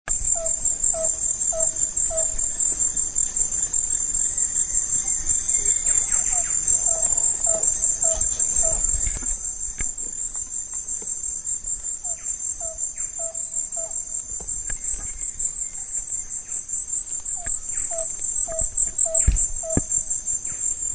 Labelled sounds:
White-lored Antpitta (Hylopezus fulviventris)
- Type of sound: song
- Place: Orellana, Ecuador
- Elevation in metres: 240
- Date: 2012-12-20 17:00